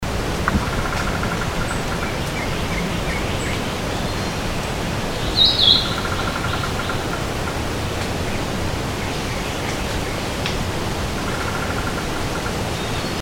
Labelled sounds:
White-browed Piculet (Sasia ochracea)
- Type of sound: drumming
- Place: Nam Kading, Highway 8 at km 78, Laos
- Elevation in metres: 500
- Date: 2013-02-27 06:59
- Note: A bird drumming, very quietly, on bamboo